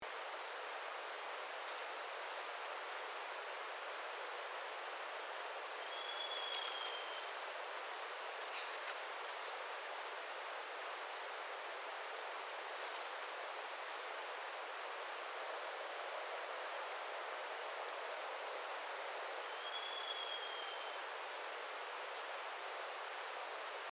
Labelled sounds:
Green-and-black Fruiteater (Pipreola riefferii)
- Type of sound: song
- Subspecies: riefferii
- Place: R. N. Rio Blanco, Caldas, Colombia
- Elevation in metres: 2600
- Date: 2008-07-20 11:00